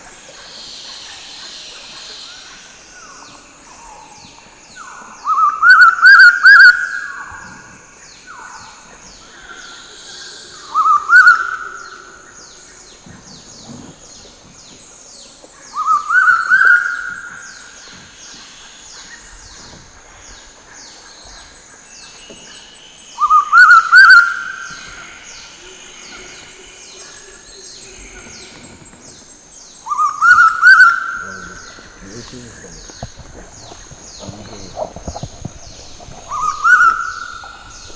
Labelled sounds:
Pacific Koel (Eudynamys orientalis)
- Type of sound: song